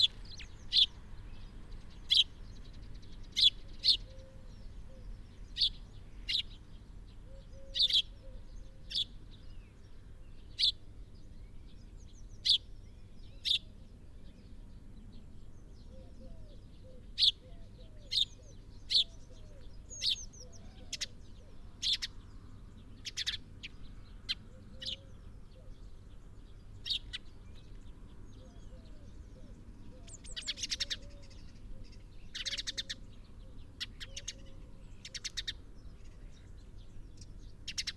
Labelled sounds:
Eurasian Tree Sparrow (Passer montanus)
- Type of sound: call
- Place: Ryedale District (near Helperthorpe), North Yorkshire, England, United Kingdom
- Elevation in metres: 80
- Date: 2017-01-02 08:02